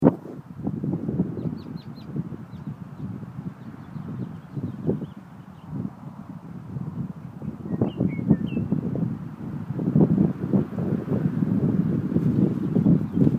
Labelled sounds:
Scott's Oriole (Icterus parisorum)
- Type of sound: song
- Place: Julian, San Diego County, California, United States
- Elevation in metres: 420
- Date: 2016-05-14 08:25